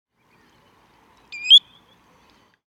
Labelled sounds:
Grey-tailed Tattler (Tringa brevipes)
- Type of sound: call
- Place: Omaha beach, Ishigaki-jima, Japan
- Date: 2015-05-25 14:30